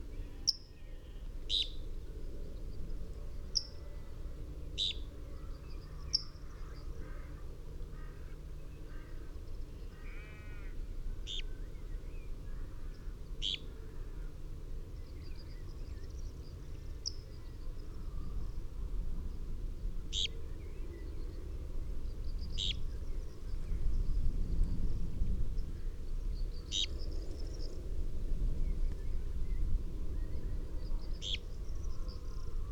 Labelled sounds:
Corn Bunting (Emberiza calandra)
- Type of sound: call